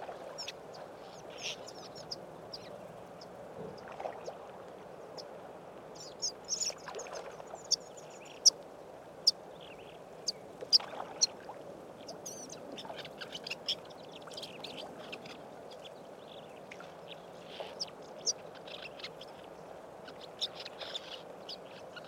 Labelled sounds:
Brown-throated Martin (Riparia paludicola)
- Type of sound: flight call